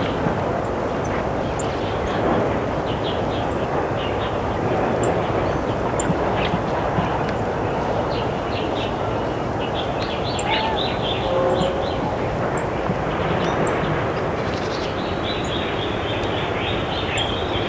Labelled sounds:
Yellow-browed Bunting (Emberiza chrysophrys)
- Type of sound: call